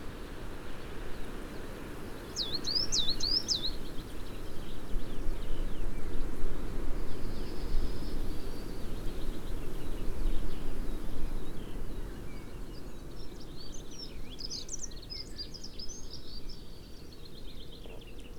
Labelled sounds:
Coal Tit (Periparus ater)
- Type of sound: song